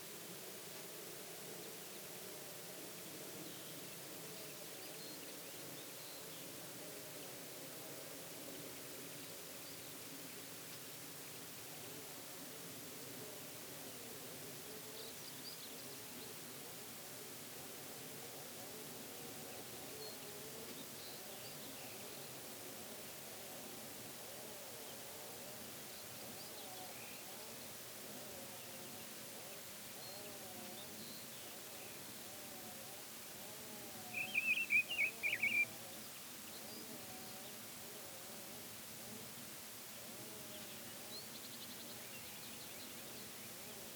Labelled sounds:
Mistle Thrush (Turdus viscivorus)